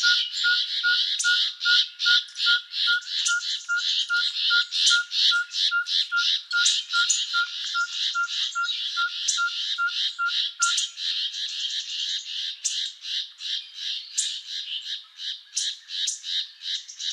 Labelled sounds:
Colima Pygmy Owl (Glaucidium palmarum)
- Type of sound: song